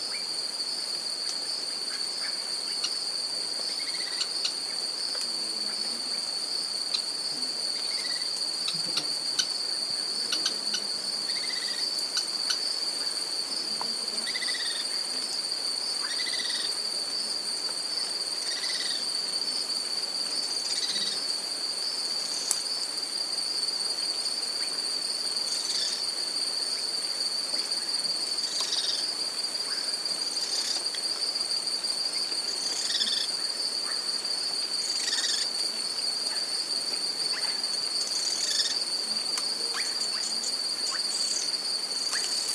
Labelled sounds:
Dark-breasted Spinetail (Synallaxis albigularis)
- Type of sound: call